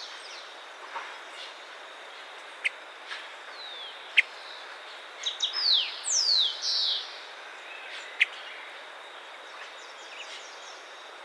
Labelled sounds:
Tooth-billed Tanager (Piranga lutea)
- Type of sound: call